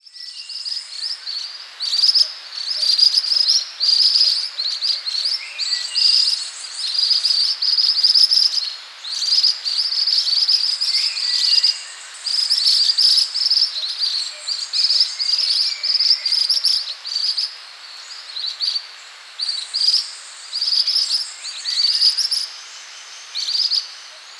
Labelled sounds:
Ashy Minivet (Pericrocotus divaricatus)
- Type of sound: call
- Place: Kalbario-Patapat Natural Park, Pagudpud, Ilocos Norte, Ilocos Region, Philippines
- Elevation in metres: 200
- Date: 2024-03-26 06:03
- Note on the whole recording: Dozens of birds present